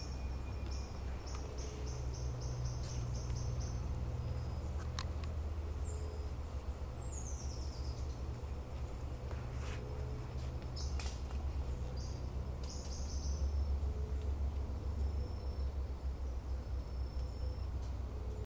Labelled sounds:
Yellow-lored Tody-Flycatcher (Todirostrum poliocephalum)
- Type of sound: call
- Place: Águas da Prata, São Paulo, Brazil
- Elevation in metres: 1100
- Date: 2014-01-27 07:00